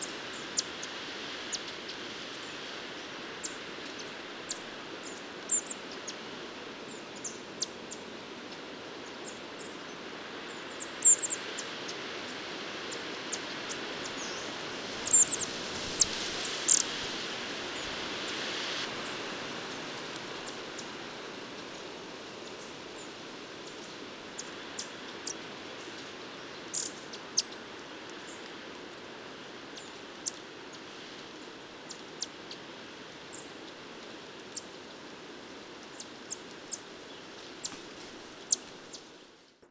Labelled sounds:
Black-throated Bushtit (Aegithalos concinnus)
- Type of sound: call